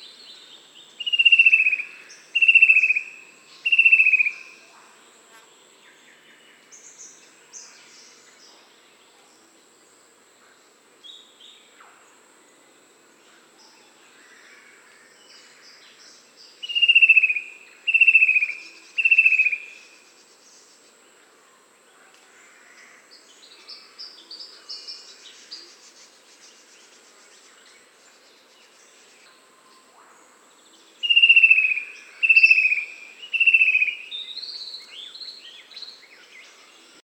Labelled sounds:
Fan-tailed Cuckoo (Cacomantis flabelliformis)
- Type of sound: song